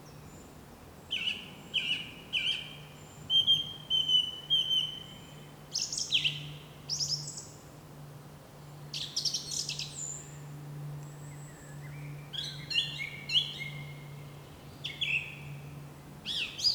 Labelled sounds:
Song Thrush (Turdus philomelos)
- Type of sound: song